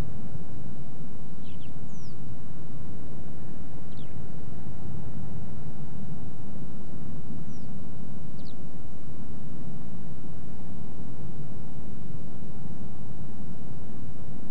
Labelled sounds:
Eurasian Skylark (Alauda arvensis)
- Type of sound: flight call